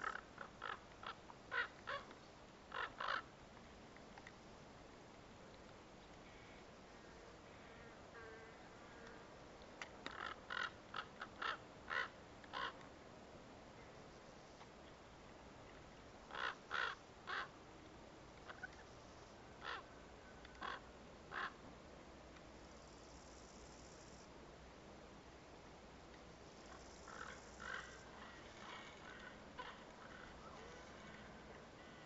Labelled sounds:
Northern Raven (Corvus corax)
- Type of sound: song